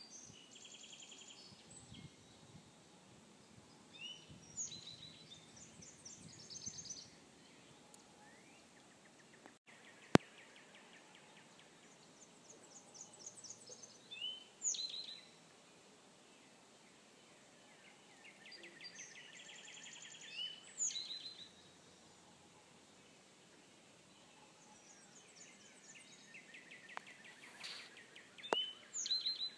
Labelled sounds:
Nashville Warbler (Leiothlypis ruficapilla)
- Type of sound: song